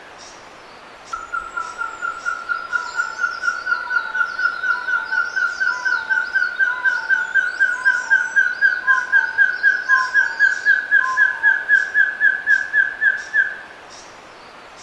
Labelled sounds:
Chestnut-bellied Partridge (Arborophila javanica)
- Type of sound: call, song
- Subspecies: javanica
- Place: Gunung Gede National Park, Java, Indonesia
- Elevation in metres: 1800
- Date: 2014-09-30 07:00